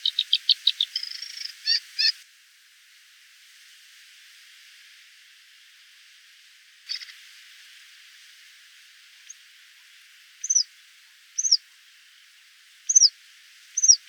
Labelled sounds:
Paddyfield Warbler (Acrocephalus agricola)